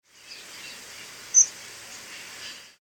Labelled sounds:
Hawfinch (Coccothraustes coccothraustes)
- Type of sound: flight call
- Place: Solberga, Sweden
- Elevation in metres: 40
- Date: 2021-04-22 07:42
- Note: A bit more unusual flight call